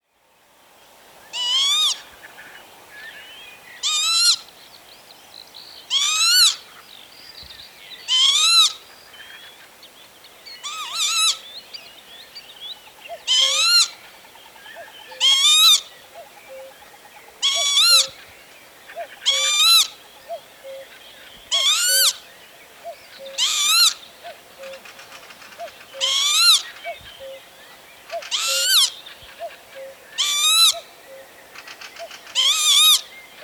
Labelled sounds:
Northern Lapwing (Vanellus vanellus)
- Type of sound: alarm call
- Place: Hindsby, Sipoo, Uusimaa, Finland
- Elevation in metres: 20
- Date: 2021-06-14 05:05